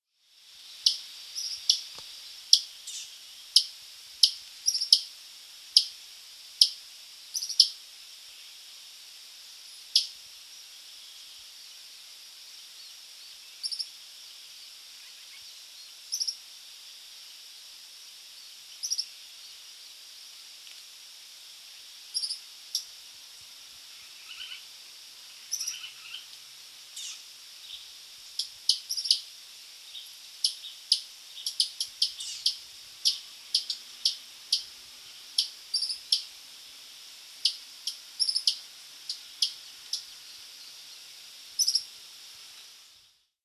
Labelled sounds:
Common Tody-Flycatcher (Todirostrum cinereum)
- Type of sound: song
- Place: Abra Patricia road, San Martín, Peru
- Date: 2007-12-31 10:20
- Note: ID certainty 100%. (Archiv. tape 524 side A track 24 seq. A)